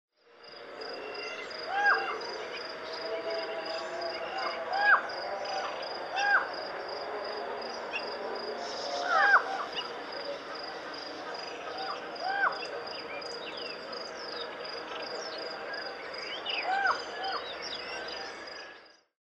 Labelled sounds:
Fan-tailed Raven (Corvus rhipidurus)
- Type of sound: call
- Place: Lake Bishoftu, Ethiopia
- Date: 2015-12-19 6:30